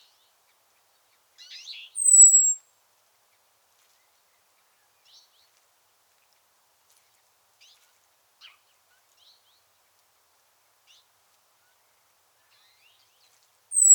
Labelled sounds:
Common Blackbird (Turdus merula)